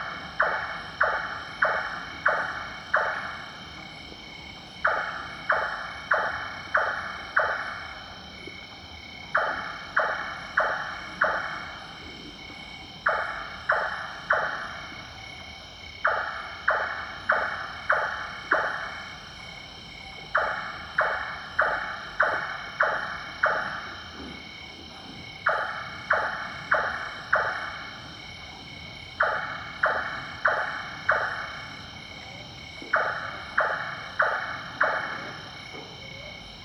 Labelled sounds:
Large-tailed Nightjar (Caprimulgus macrurus)
- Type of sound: song